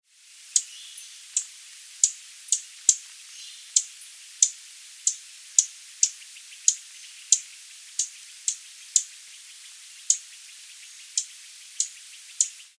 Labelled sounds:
Brown-capped Whitestart (Myioborus brunniceps)
- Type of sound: song
- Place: Acambuco, Tartagal, Salta, Argentina
- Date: 2005-05-10